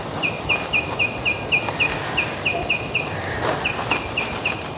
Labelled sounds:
White-throated Treecreeper (Cormobates leucophaea)
- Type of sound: call
- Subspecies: leucophaea
- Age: adult
- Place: Shailer Park, Logan City, Queensland, Australia
- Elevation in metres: 80
- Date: 2020-11-08 07:27
- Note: territorial call